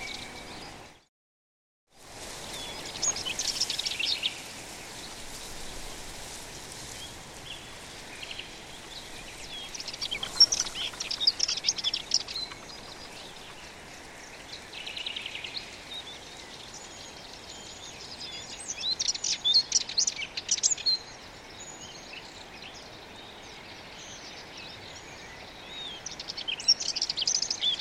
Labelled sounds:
Eastern Subalpine Warbler (Curruca cantillans)
- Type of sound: song